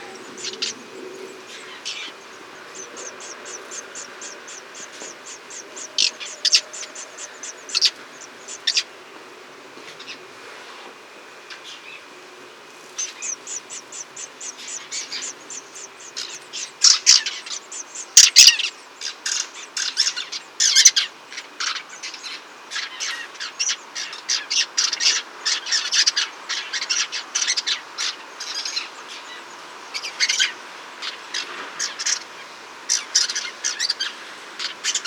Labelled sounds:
Plume-toed Swiftlet (Collocalia affinis)
- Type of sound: call
- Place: Mount Kinabalu, Sabah, Borneo, Malaysia
- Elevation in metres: 3600
- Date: 2014-01-06 05:53
- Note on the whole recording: Breeding birds on HQ